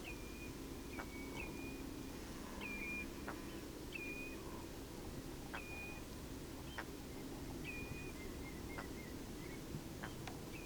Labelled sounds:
Willow Ptarmigan (Lagopus lagopus)